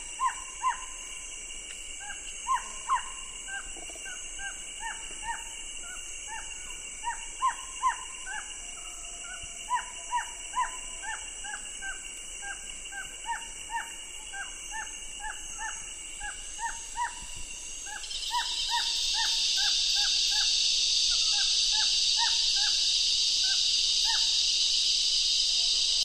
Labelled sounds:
Red-billed Dwarf Hornbill (Lophoceros camurus)
- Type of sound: call